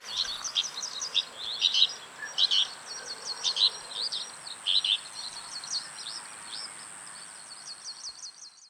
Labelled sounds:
Oriental Skylark (Alauda gulgula)
- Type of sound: call
- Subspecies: gulgula
- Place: Donkoi, Vientiane Prefecture, Laos
- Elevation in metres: 160
- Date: 2024-01-19 08:00